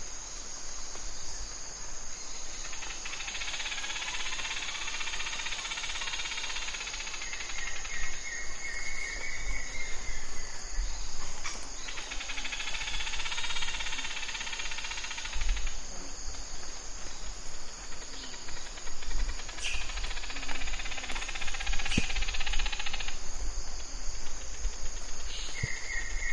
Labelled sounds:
Peruvian Recurvebill (Syndactyla ucayalae)